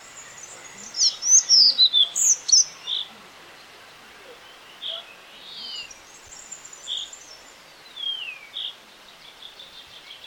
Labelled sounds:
Collared Flycatcher (Ficedula albicollis)
- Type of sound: alarm call, call, song
- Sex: male
- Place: Luninets District, Brest Region, Belarus
- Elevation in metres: 130
- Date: 2019-05-20 15:30
- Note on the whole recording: location approx